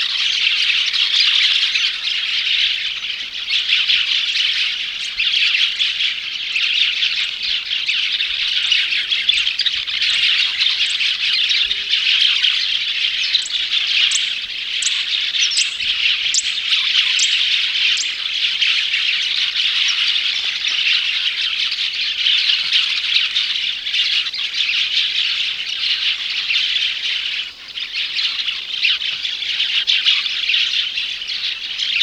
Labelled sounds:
South African Cliff Swallow (Petrochelidon spilodera)
- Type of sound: call